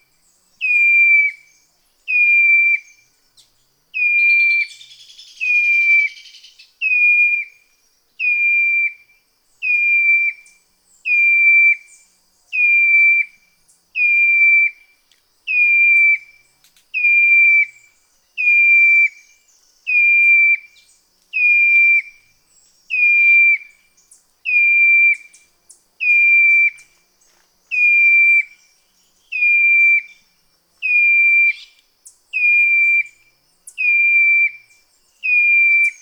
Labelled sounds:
Slaty-capped Shrike-Vireo (Vireolanius leucotis)
- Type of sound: song